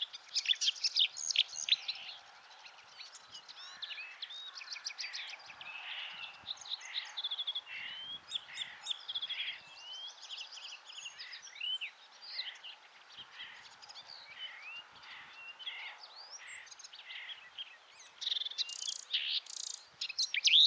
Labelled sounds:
Marsh Warbler (Acrocephalus palustris)
- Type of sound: song